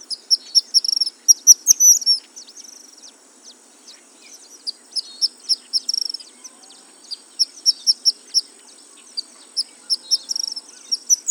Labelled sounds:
White-throated Kingbird (Tyrannus albogularis)